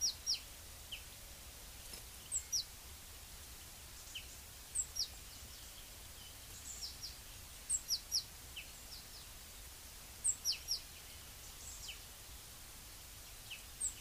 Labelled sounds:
Great Tit (Parus major)
- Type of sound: call